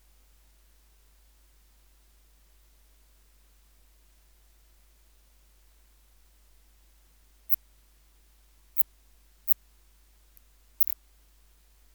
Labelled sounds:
Mediterranean Katydid (Phaneroptera nana)
- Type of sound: ? calling song